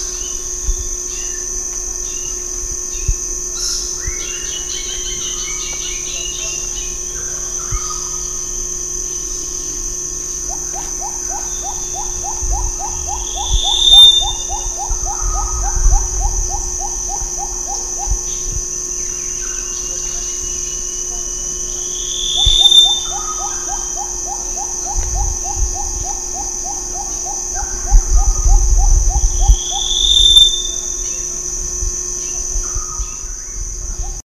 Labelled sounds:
Amboyna Cuckoo-Dove (Macropygia amboinensis)
- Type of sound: song